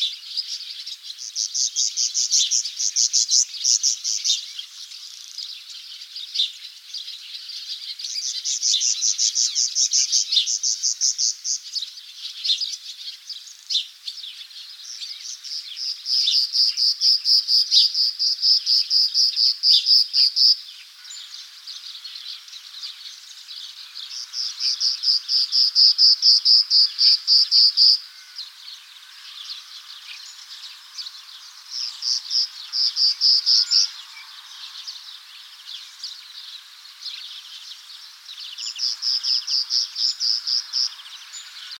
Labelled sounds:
Cyprus Wheatear (Oenanthe cypriaca)
- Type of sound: song